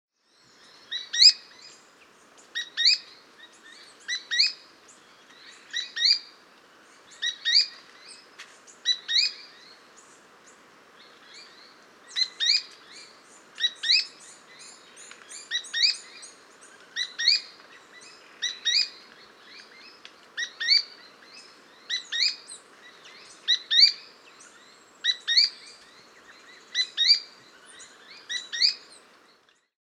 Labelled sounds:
Azara's Spinetail (Synallaxis azarae)
- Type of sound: song
- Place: Calilegua NP, Jujuy, Argentina
- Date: 2013-10-19 17:00